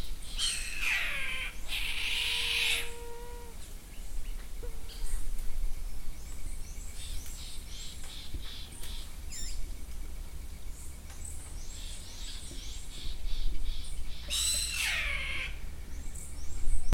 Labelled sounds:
Yellow-headed Caracara (Milvago chimachima)
- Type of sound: alarm call